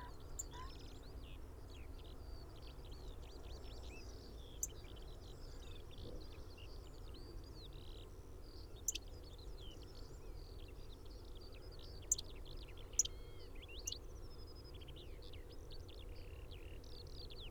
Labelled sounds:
Yellowhammer (Emberiza citrinella)
- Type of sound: call